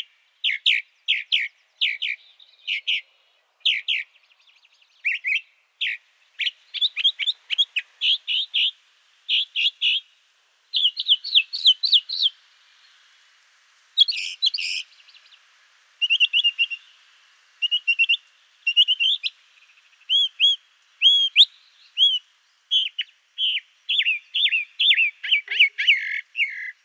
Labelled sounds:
Northern Mockingbird (Mimus polyglottos)
- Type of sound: song